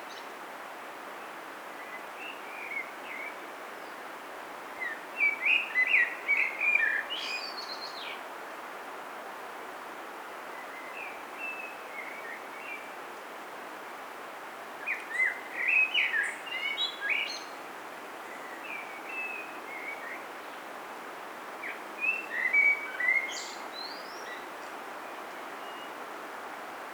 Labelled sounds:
Common Blackbird (Turdus merula)
- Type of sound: song